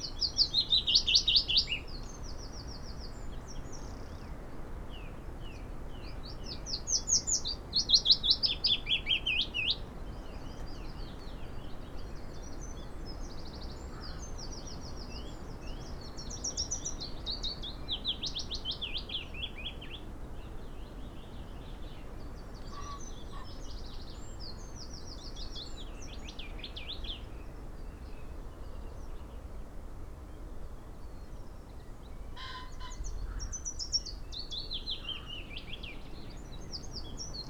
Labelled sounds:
Willow Warbler (Phylloscopus trochilus)
- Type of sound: song